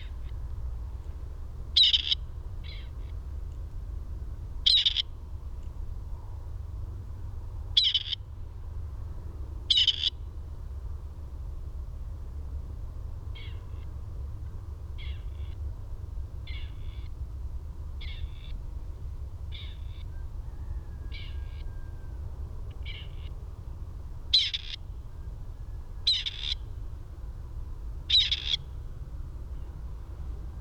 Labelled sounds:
Grey Partridge (Perdix perdix)
- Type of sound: call